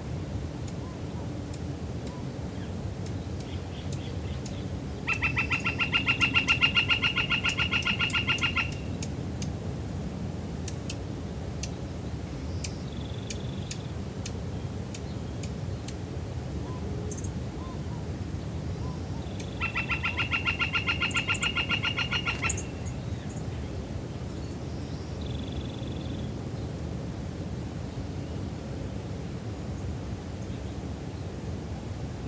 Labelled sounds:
Northern Flicker (Colaptes auratus)
- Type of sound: call